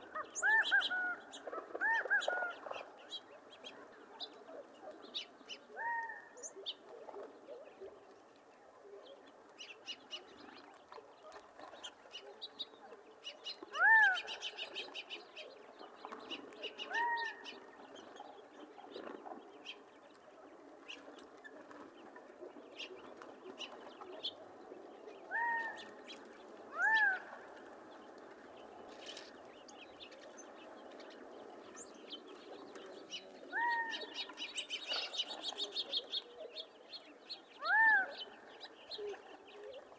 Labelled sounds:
Gambel's Quail (Callipepla gambelii)